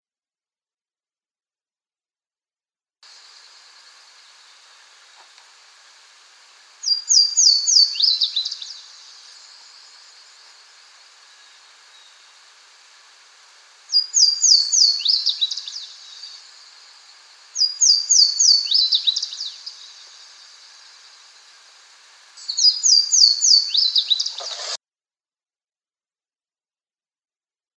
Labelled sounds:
Louisiana Waterthrush (Parkesia motacilla)
- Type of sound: song
- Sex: male
- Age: adult
- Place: Wood Chuck Hill, Carroll (near Frewsburg), Chautauqua County, New York, United States
- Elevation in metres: 480
- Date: 2020-04-25 07:00
- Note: Normalized to -3db. High Pass filter at 250hz & Noise Reduction